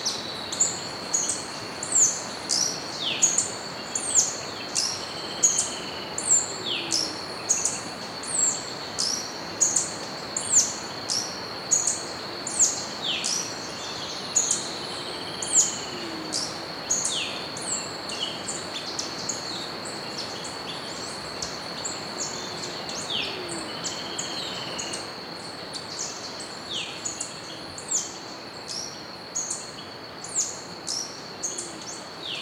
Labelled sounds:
Lazuline Sabrewing (Campylopterus falcatus)
- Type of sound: song